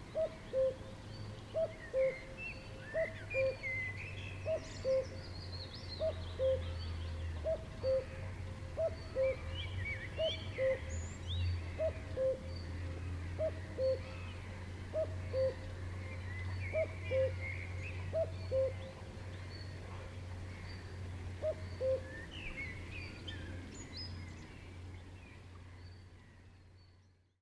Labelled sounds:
Common Cuckoo (Cuculus canorus)
- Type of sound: song